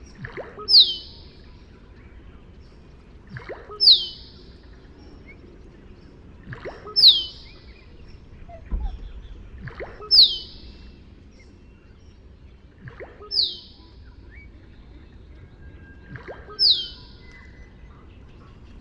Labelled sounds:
Musk Duck (Biziura lobata)
- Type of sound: song